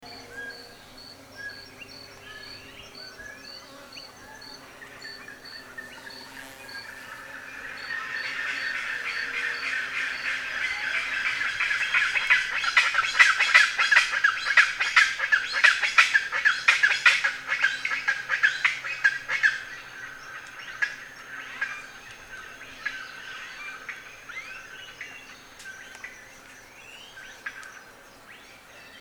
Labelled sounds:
Rufous-bellied Chachalaca (Ortalis wagleri)
- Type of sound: song
- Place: Tecuitata (pueblo), San Blas, Nayarit, Mexico
- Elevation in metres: 240
- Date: 2015-04-09 07:43